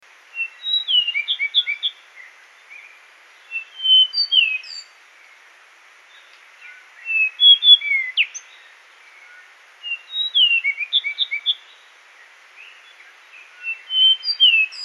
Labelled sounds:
Brown Scrub Robin (Cercotrichas signata)
- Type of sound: song
- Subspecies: tongensis
- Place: Cape Vidal, Isimangaliso Wetland Park, South Africa
- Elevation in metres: 60
- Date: 2019-11-09 04:52